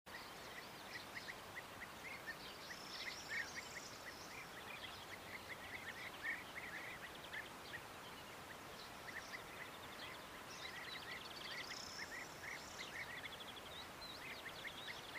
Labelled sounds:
European Bee-eater (Merops apiaster)
- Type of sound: flight call
- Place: parque de las corchuelas, dos hermanas, sevilla, andalucía, Spain
- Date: 2015-05-07
- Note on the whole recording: Gran parque periurbano con pinos, algunas encinas, mucho matorral sobre todo de lentisco y algunos pequeños arroyos